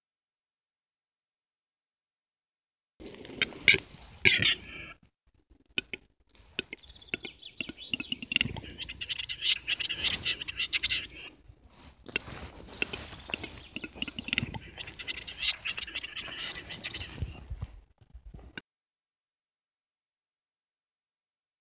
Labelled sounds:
Western Capercaillie (Tetrao urogallus)
- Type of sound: song
- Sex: male
- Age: adult
- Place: Gmina Węgliniec (near Jagodzin), Powiat zgorzelecki, Województwo dolnośląskie, Poland
- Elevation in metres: 160
- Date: 2017-04-05 08:30